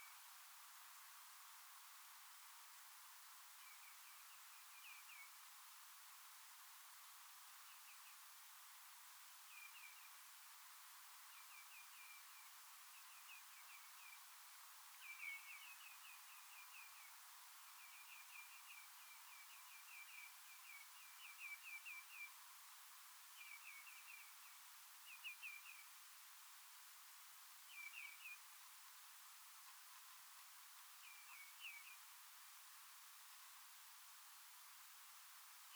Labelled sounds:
Common Greenshank (Tringa nebularia)